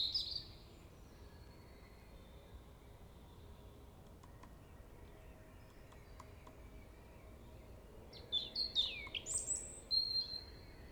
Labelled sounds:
European Robin (Erithacus rubecula)
- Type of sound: song